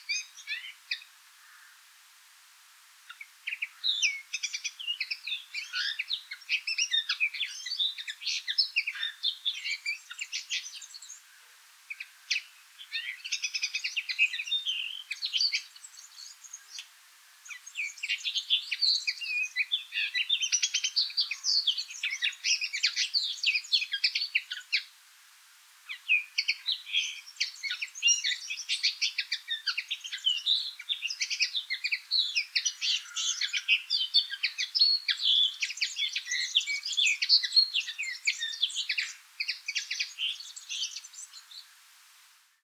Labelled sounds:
Common Linnet (Linaria cannabina)
- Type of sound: song